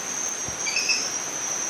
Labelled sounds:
White-bellied Tody-Tyrant (Hemitriccus griseipectus)
- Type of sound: call
- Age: adult
- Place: ESEC de Murici, Murici-AL, Alagoas, Brazil
- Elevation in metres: 600
- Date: 2022-01-11 6:59